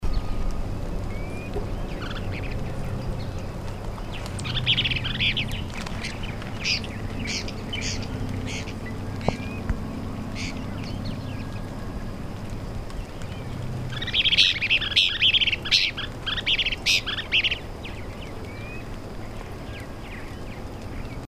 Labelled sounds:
Plain-crested Elaenia (Elaenia cristata)
- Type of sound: call, song
- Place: Parauapebas, Para, Brazil
- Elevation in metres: 650
- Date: 2012-03-03 09:00